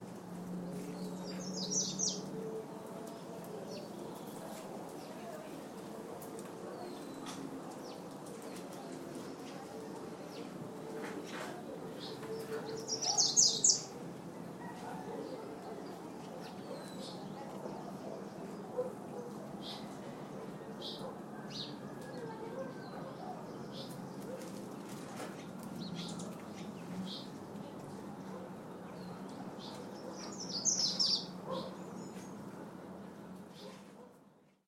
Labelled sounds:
Slate-throated Whitestart (Myioborus miniatus)
- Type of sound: song
- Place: Santa María Ahuacatitlán, Cuernavaca, Morelos, Mexico
- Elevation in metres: 2000
- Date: 2015-09-13 08:17
- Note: A single bird singing at Jacaranda mimosifolia tree, jumping from branch to branch. Approximate height above ground: 10 m. Old garden in a suburban neighborhood, near pine-oak forest. Cloudy weather. Sound recorded with built-in microphones of Sony PCM-M10 recorder. Recording amplified and filtered with Audacity audio editor